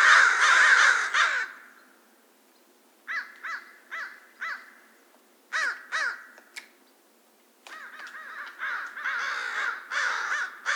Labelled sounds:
American Crow (Corvus brachyrhynchos)
- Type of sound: call